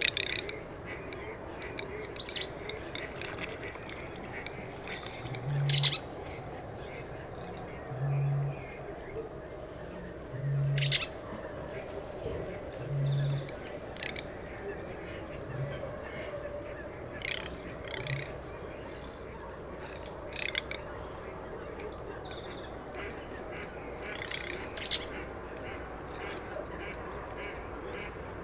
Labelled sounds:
Garganey (Spatula querquedula)
- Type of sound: song